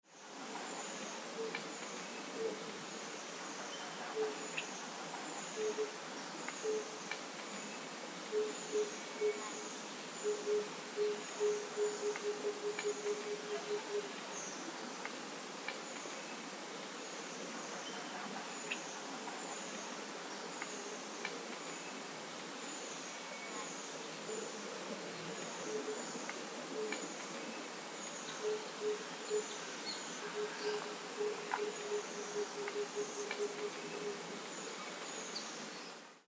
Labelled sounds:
Tambourine Dove (Turtur tympanistria)
- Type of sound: song
- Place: Budongo Forest, Uganda
- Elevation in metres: 1100
- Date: 2015-03-14 08:33